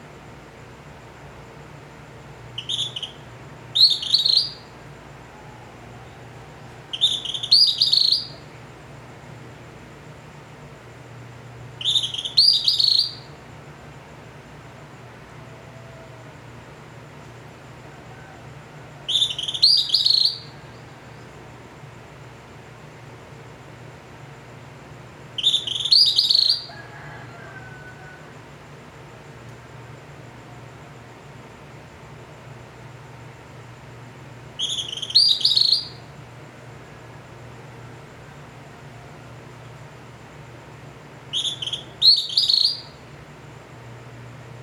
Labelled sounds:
Tropical Kingbird (Tyrannus melancholicus)
- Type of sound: song